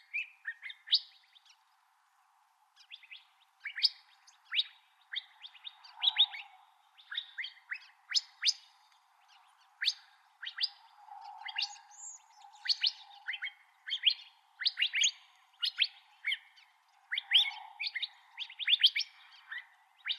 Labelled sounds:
Curve-billed Thrasher (Toxostoma curvirostre)